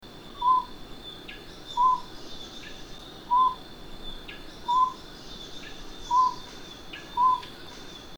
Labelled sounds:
Tody Motmot (Hylomanes momotula)
- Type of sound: song
- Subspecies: obscurus
- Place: Las Heliconias Lodge, Volcan Tenorio, Alajuela, Costa Rica
- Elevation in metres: 800
- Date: 2011-02-22 07:10
- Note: natural vocalization from a distant bird